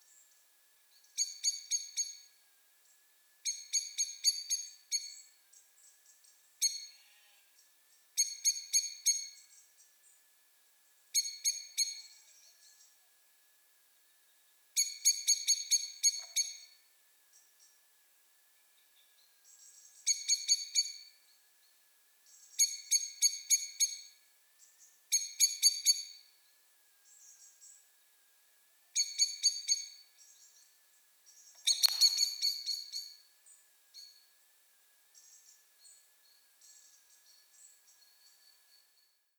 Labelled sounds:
Common Blackbird (Turdus merula)